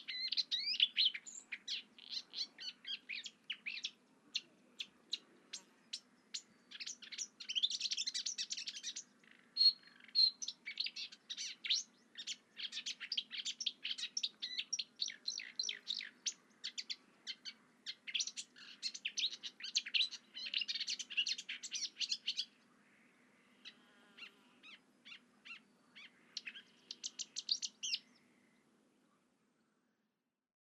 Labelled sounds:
Marsh Warbler (Acrocephalus palustris)
- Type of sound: song